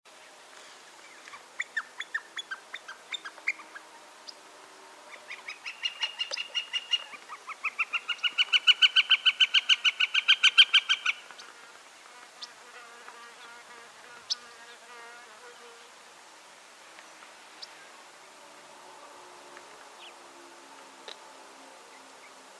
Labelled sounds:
Gilded Flicker (Colaptes chrysoides)
- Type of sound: call, song
- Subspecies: brunnescens
- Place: Mesa la Pitahaya, Mexico
- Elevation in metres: 300
- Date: 2001-03-04 11:00
- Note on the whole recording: two birds singing in response to each other